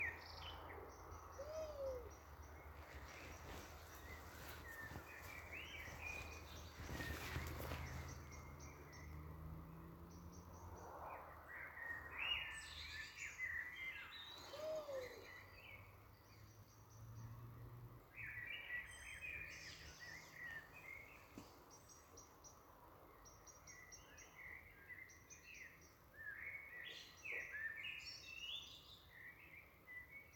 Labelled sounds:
Long-eared Owl (Asio otus)
- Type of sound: call
- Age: adult
- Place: Hallum, Noardeast-Fryslân, Friesland, Netherlands
- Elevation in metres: 0
- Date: 2021-05-07 21:33
- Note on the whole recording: location not exact